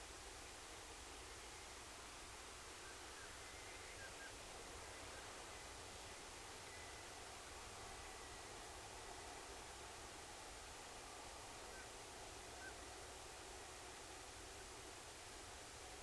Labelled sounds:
Common Scoter (Melanitta nigra)
- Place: Hov, Uppsala, Uppsala län, Sweden
- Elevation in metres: 30
- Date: 2023-04-23 00:50